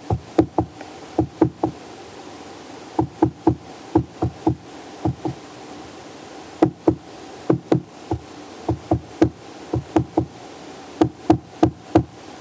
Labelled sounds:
Black Woodpecker (Dryocopus martius)
- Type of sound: drumming